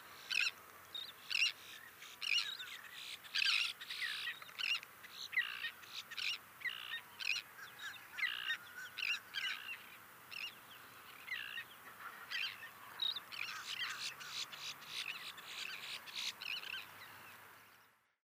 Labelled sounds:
Cabot's Tern (Thalasseus acuflavidus)
- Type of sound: flight call